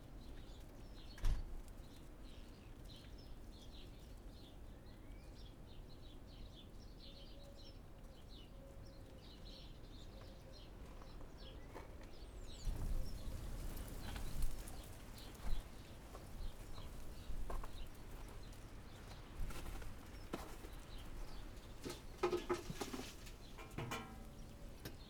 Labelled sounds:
Eurasian Collared Dove (Streptopelia decaocto)